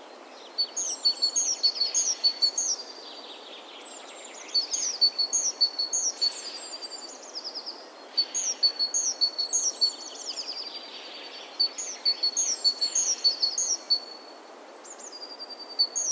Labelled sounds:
Great Tit (Parus major)
- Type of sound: song